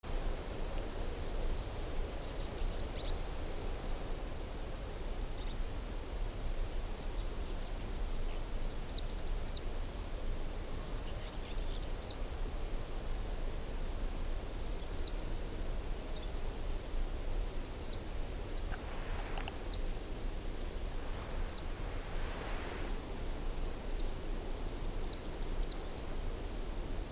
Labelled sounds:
Azure Tit (Cyanistes cyanus)
- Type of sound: call
- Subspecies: flavipectus
- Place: Tulkibas, South Kazakhstan, Kazakhstan
- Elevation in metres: 1900
- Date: 2014-05-14 04:30